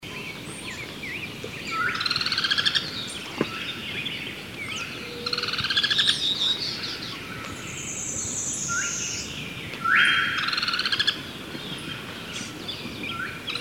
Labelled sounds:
Blackish-headed Spinetail (Synallaxis tithys)
- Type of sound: song
- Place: Loja: Tambo Negro 10 km E Macará, Ecuador
- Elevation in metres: 650
- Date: 1991-02-04 07:45